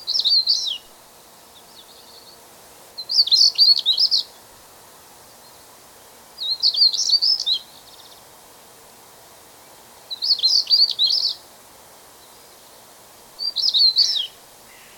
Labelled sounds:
European Stonechat (Saxicola rubicola)
- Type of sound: song